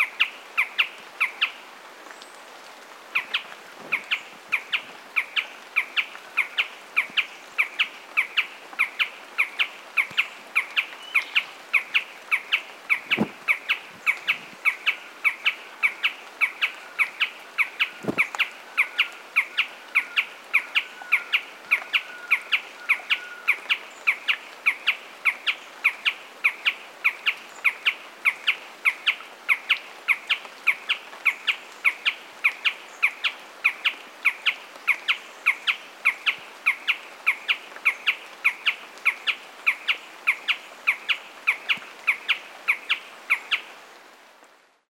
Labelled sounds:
Long-tailed Tapaculo (Scytalopus micropterus)
- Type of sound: song